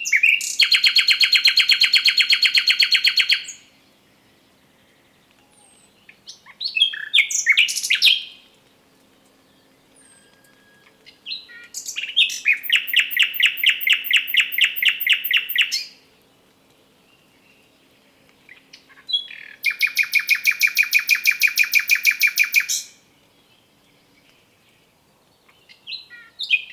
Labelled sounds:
Common Nightingale (Luscinia megarhynchos)
- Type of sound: song